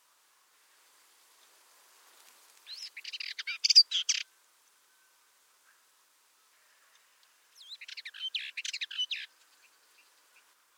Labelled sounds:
Sardinian Warbler (Curruca melanocephala)